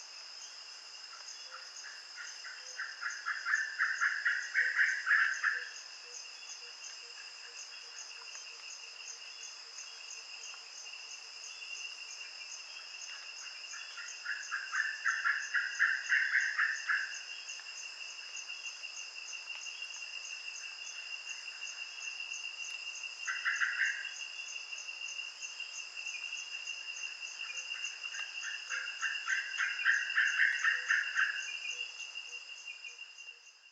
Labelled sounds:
Yellow-whiskered Greenbul (Eurillas latirostris)
- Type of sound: song